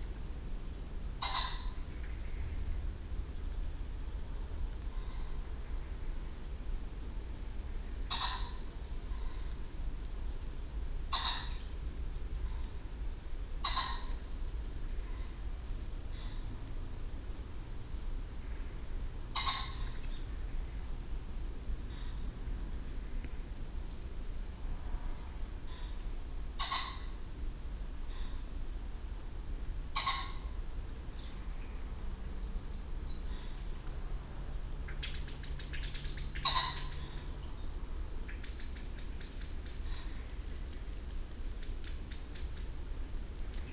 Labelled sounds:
European Robin (Erithacus rubecula)
- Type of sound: song